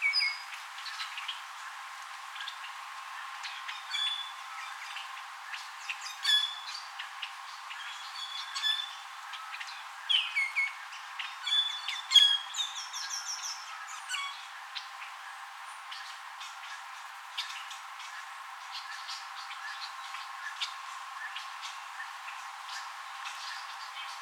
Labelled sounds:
Greater Antillean Grackle (Quiscalus niger)